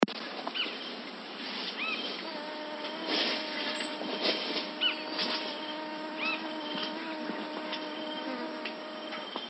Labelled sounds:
Plain-crowned Spinetail (Synallaxis gujanensis)
- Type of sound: song
- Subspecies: gujanensis
- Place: Pousada Rio Azul, PA, Brazil
- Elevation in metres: 230
- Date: 2007-10-03 10:40